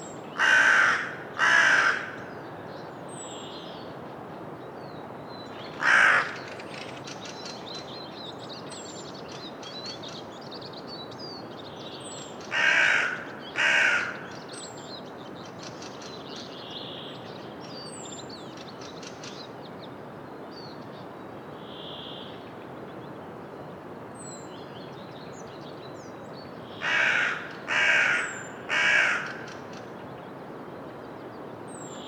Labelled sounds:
Hooded Crow (Corvus cornix)
- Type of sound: call